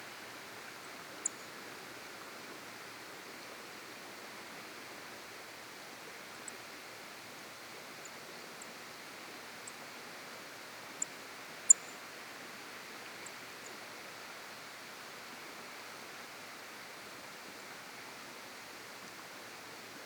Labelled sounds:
Song Thrush (Turdus philomelos)
- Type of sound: nocturnal flight call
- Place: Lège-Cap-Ferret, Gironde, Nouvelle-Aquitaine, France
- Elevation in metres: 10
- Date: 2019-10-22 05:00